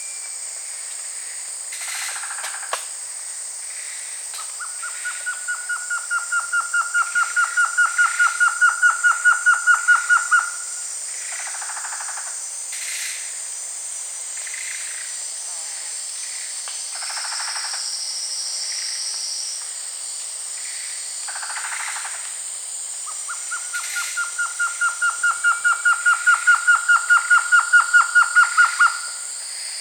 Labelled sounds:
Blue-crowned Trogon (Trogon curucui)